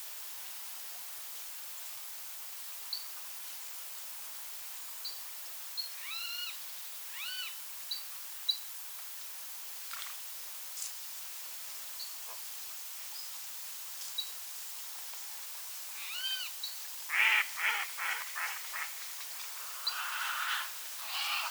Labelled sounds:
Water Rail (Rallus aquaticus)
- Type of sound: call